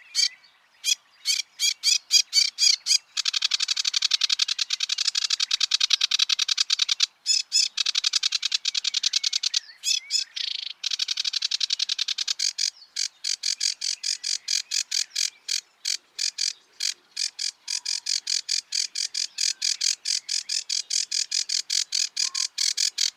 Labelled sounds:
Sedge Warbler (Acrocephalus schoenobaenus)
- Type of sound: song